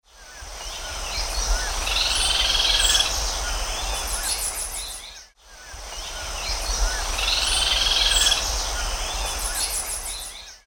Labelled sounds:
Scarlet-backed Woodpecker (Veniliornis callonotus)
- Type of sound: call
- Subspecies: callonotus
- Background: Bananaquit (Coereba flaveola)
- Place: Esmeraldas: Playa de Oro, village and vicinity, Río Santiago, Ecuador
- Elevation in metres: 60
- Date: 1997-02-18